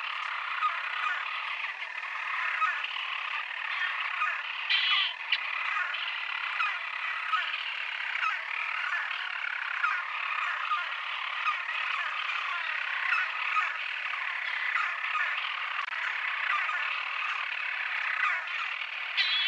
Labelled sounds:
European Storm Petrel (Hydrobates pelagicus)